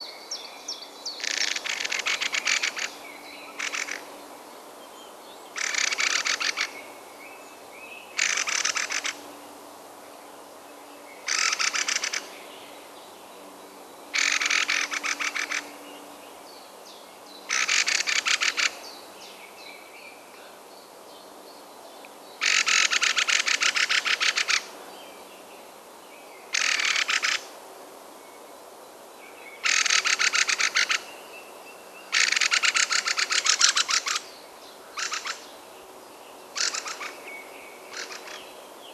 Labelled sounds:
Mistle Thrush (Turdus viscivorus)
- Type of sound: alarm call
- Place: Siebentischwald, Augsburg, Bavarian Swabia, Bavaria, Germany
- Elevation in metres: 500
- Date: 2014-03-28 08:00
- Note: in mixed forest - same bird as (probably XC171453) and XC171451